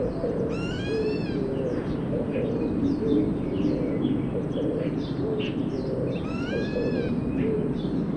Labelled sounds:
Oriental Turtle Dove (Streptopelia orientalis)
- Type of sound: song
- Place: Jinshan District, Taiwan
- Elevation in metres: 10
- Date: 2021-04-12 17:30